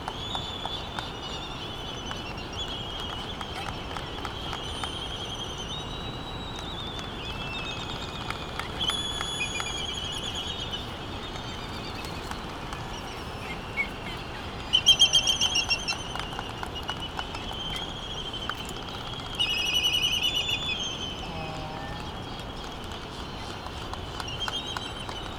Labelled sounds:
Laysan Albatross (Phoebastria immutabilis)
- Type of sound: display